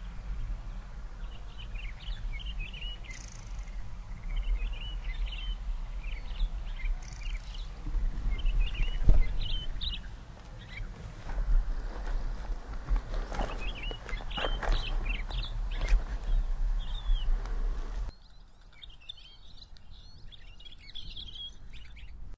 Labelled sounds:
African Crimson-winged Finch (Rhodopechys alienus)
- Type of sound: song